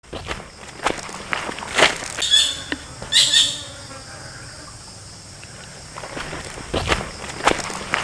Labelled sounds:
Collared Kingfisher (Todiramphus chloris)
- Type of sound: call
- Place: Puerto Galera, Oriental Mindoro, MIMAROPA, Philippines
- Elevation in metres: 340
- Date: 2016-10-18 07:00